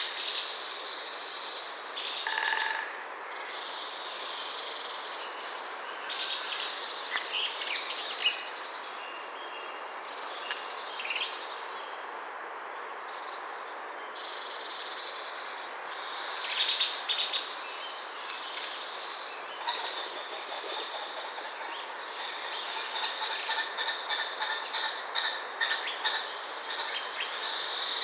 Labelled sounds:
Great Spotted Woodpecker (Dendrocopos major)
- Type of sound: drumming